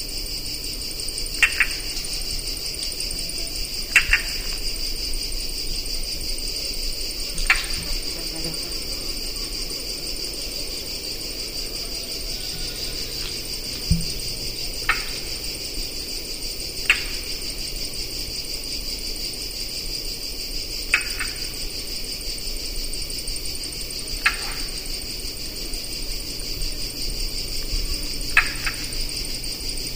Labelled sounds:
European Roller (Coracias garrulus)
- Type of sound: call